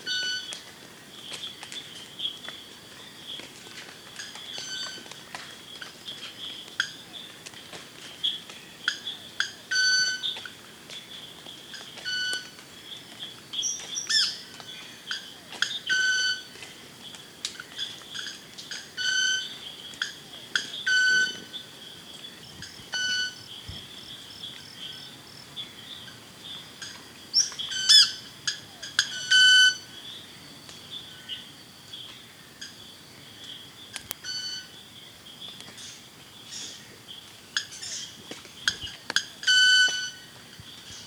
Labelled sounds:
Club-winged Manakin (Machaeropterus deliciosus)